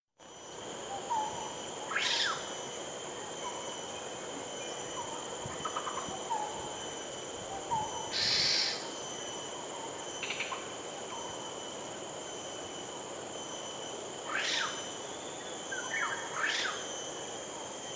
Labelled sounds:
Greater Racket-tailed Drongo (Dicrurus paradiseus)